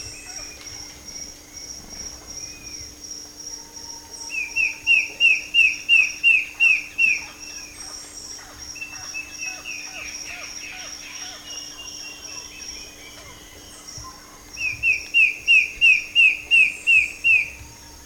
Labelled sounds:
Black-headed Antbird (Percnostola rufifrons)